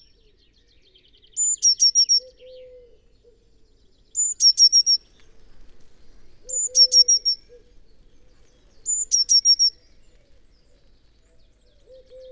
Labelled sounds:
Eurasian Blue Tit (Cyanistes caeruleus)